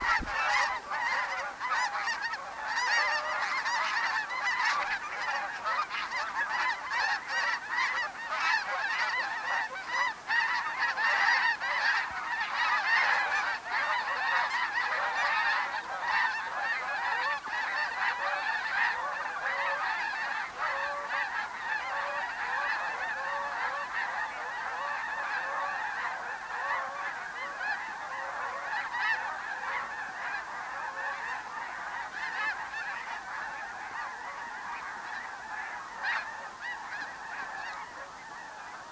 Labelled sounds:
Snow Goose (Anser caerulescens)
- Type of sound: call
- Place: Cut Bank, Glacier County, Montana, United States
- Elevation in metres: 1100
- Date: 2017-11-04 19:53